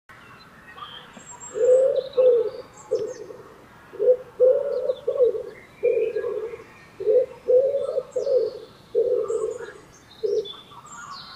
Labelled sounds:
Common Wood Pigeon (Columba palumbus)
- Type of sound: song
- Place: Teupitz-Köriser Seengebiet (near Heidesee), Brandenburg, Germany
- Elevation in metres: 40
- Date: 2015-03-07 05:40